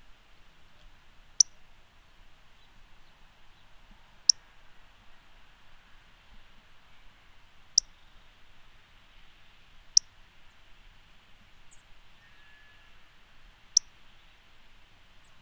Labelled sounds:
Cream-winged Cinclodes (Cinclodes albiventris)
- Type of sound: call